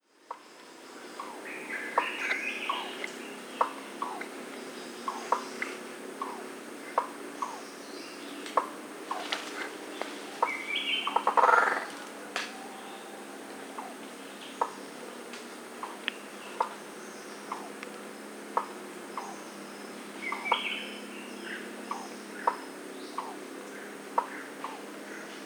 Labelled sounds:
Red-billed Malkoha (Zanclostomus javanicus)
- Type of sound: call, song
- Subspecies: pallidus
- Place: Khlong Mon Substation, Khlong Saeng Wildlife Sanctuary, Suratthani Province, Thailand
- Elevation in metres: 130
- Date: 2016-03-15 09:20
- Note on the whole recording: Two bird seen - one appeared to exhibit begging behaviour. Same bird(s) as XC307151